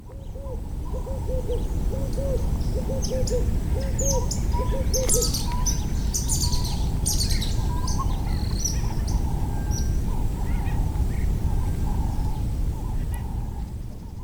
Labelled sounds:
Pied Kingfisher (Ceryle rudis)
- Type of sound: call
- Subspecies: rudis
- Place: Mosi-oa-Tunya NP, Livingstone, Southern, Zambia
- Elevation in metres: 900
- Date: 2013-03-07 07:00